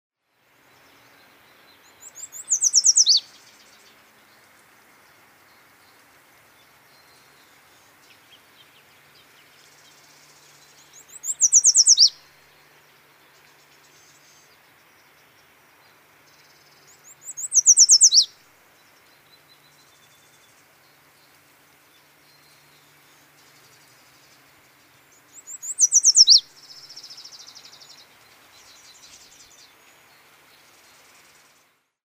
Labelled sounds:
American Yellow Warbler (Setophaga aestiva)
- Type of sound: song
- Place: Dairymart Ponds, San Diego County, California, United States
- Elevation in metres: 10
- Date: 2015-04-06 10:45
- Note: in willows by pond